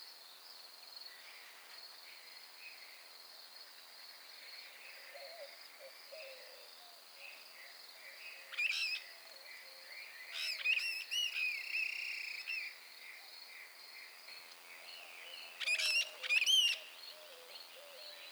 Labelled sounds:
Dusky-capped Flycatcher (Myiarchus tuberculifer)
- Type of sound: call